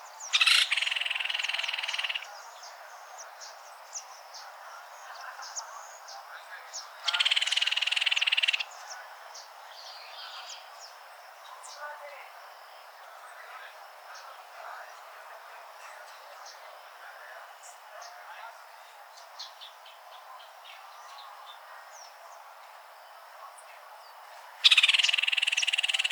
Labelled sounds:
Red-crowned Woodpecker (Melanerpes rubricapillus)